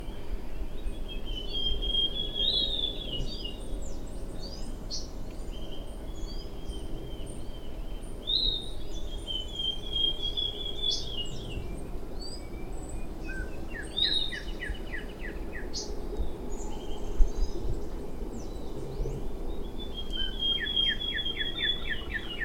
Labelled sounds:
Amazonian Grosbeak (Cyanoloxia rothschildii)
- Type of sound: song
- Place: Serra dos Carajás. Grota Funda road, Brazil
- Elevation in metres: 240
- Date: 2021-08-17 07:00